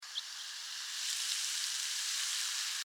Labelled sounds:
Red Crossbill (Loxia curvirostra)
- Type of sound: call
- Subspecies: stricklandi
- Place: Crest Trail, Chiricahua Mountains, United States
- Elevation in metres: 2700
- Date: 2020-09-27 10:42